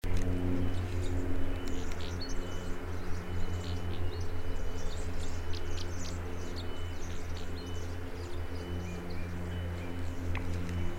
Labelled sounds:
Red Crossbill (Loxia curvirostra)
- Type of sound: song
- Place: Swan Lake, Victoria, Vancouver Island, BC, Canada
- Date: 2013-05-01 09:01